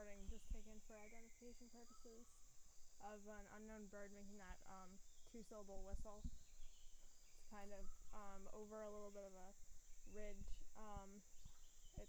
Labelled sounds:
Sunda Scimitar Babbler (Pomatorhinus bornensis)
- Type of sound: call